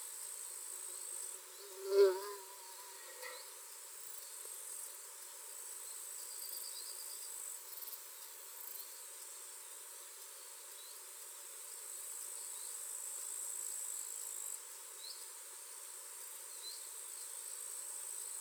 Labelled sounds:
Common Chiffchaff (Phylloscopus collybita)